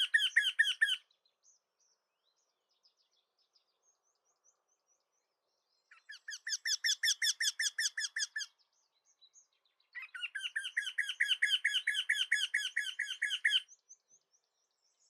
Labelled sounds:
Eurasian Wryneck (Jynx torquilla)